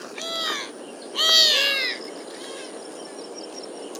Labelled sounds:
Eurasian Collared Dove (Streptopelia decaocto)
- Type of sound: flight call
- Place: Tai Sang Wai fishponds, Yuen Long, Hong Kong, China
- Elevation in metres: 10
- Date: 2019-04-20 09:00
- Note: Fish pond area. Normalised, 8dB NR, 12dB HP 300Hz